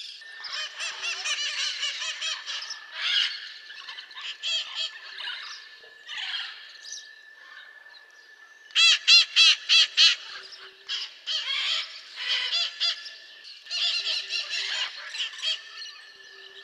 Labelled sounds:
Mitred Parakeet (Psittacara mitratus)
- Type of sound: call